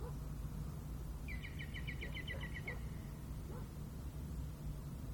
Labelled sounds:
European Green Woodpecker (Picus viridis)
- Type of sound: call, song
- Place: Region Hannover (near Uetze), Niedersachsen, Germany
- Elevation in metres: 50
- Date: 2021-08-24 06:15